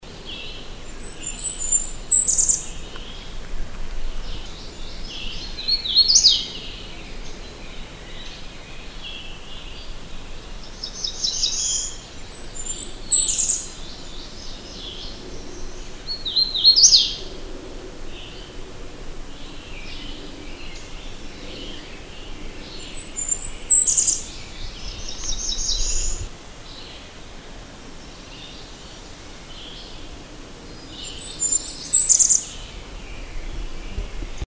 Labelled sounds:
Blackburnian Warbler (Setophaga fusca)
- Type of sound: song
- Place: Cherohala Skyway, North River Rd, Cherokee National Forest, North Carolina, United States
- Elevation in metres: 1350
- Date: 2011-05-29